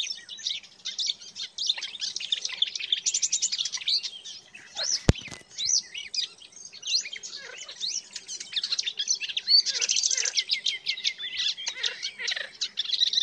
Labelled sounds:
Marsh Warbler (Acrocephalus palustris)